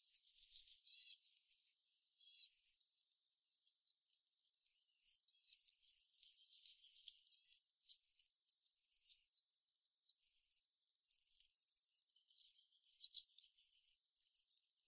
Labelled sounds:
Cedar Waxwing (Bombycilla cedrorum)
- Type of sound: call